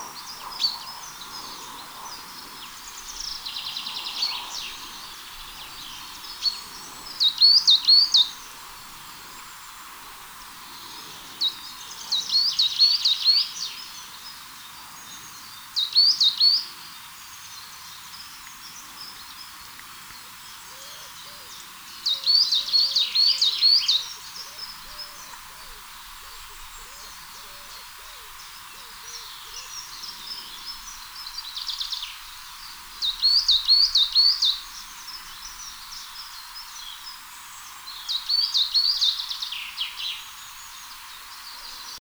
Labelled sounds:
Coal Tit (Periparus ater)
- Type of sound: song